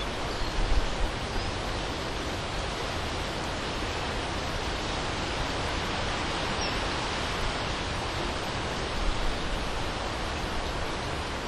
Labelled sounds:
Short-billed Gull (Larus brachyrhynchus)